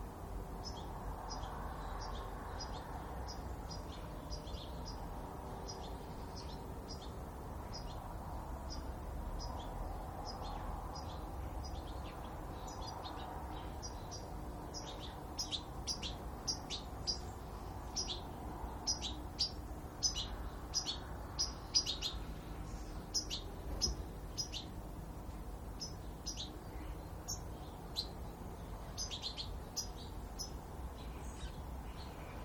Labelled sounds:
European Goldfinch (Carduelis carduelis)